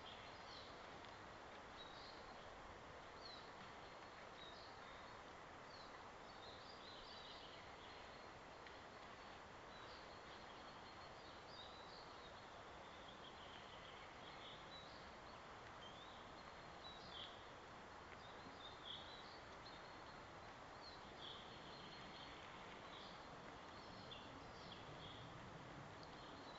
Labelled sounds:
Eurasian Siskin (Spinus spinus)
- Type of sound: call